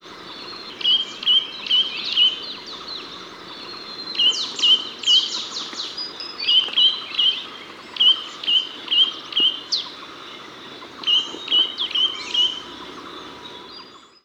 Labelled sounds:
Hill Prinia (Prinia superciliaris)
- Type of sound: song
- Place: Ta Nung Valley Da Lat, Lam Dong, Vietnam
- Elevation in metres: 1200
- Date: 2013-01-05 06:42